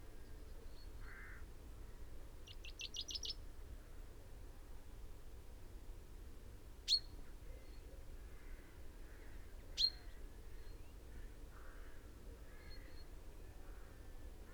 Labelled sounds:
Common Chaffinch (Fringilla coelebs)
- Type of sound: call, song
- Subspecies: coelebs
- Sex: male
- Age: adult
- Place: Ryedale District (near Helperthorpe), North Yorkshire, England, United Kingdom
- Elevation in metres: 80
- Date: 2022-01-22 08:09
- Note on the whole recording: Chaffinch song ... call ... not edited ... background noise